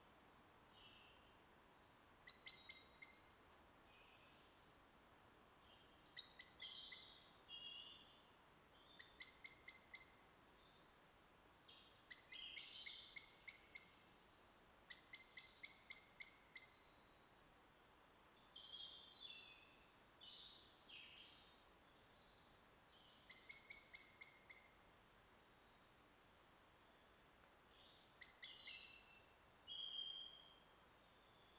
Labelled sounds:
Common Blackbird (Turdus merula)
- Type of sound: call
- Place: Bath, Bath and North East Somerset, England, United Kingdom
- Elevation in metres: 40
- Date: 2021-02-01 06:20